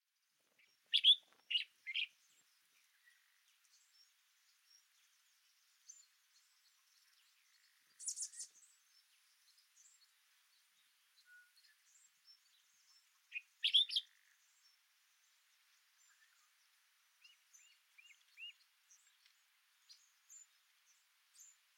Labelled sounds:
Cape Bulbul (Pycnonotus capensis)
- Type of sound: song
- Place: Darling Hills, Western Cape, South Africa
- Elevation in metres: 40
- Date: 2016-11-06 09:00